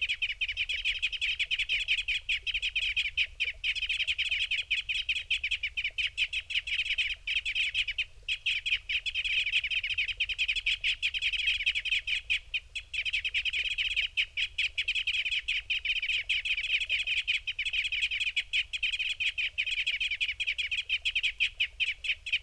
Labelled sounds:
Red Crossbill (Loxia curvirostra)
- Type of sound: call